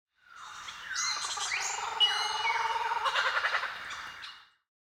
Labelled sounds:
Superb Lyrebird (Menura novaehollandiae)
- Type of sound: song
- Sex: male
- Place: Watagan National Park (near Laguna), New South Wales, Australia
- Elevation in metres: 380
- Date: 2013-07-10 08:30
- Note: Mimicry: Laughing Kookaburra